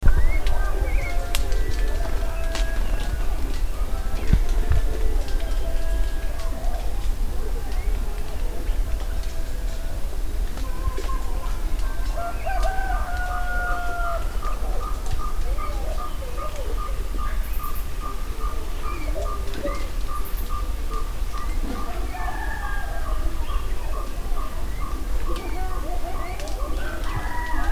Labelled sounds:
Gabela Akalat (Sheppardia gabela)
- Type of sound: song
- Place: Kumbira - Conda area (ANGOLA BIRDING ROUTE), Angola
- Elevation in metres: 900
- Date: 2021-08-28 06:30